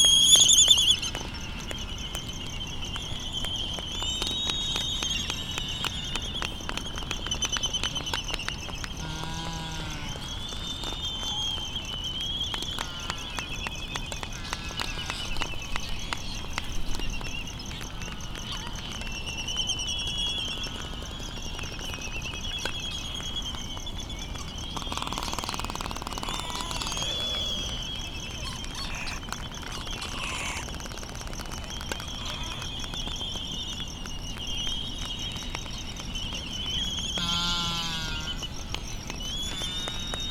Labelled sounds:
Laysan Albatross (Phoebastria immutabilis)